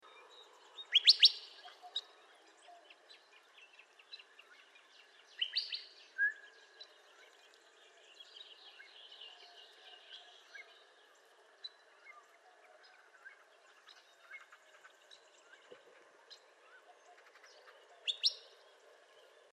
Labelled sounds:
Curve-billed Thrasher (Toxostoma curvirostre)
- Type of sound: call
- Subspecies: maculatum
- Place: Alamos, Sonora, Mexico
- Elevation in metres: 300
- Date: 2019-07-25 17:40
- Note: Rancho El Rincon road